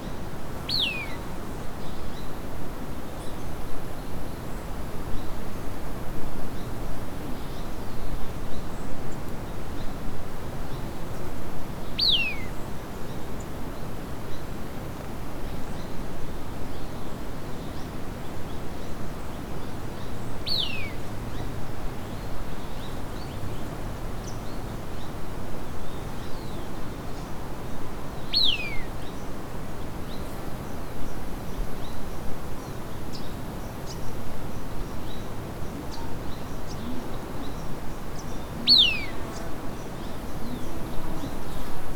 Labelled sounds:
Mountain Elaenia (Elaenia frantzii)
- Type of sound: song